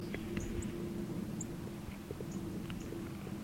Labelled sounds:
Little Bunting (Emberiza pusilla)
- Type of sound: call
- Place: Higher Town, Isles of Scilly, England, United Kingdom
- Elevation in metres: 10
- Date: 2018-10-20 12:02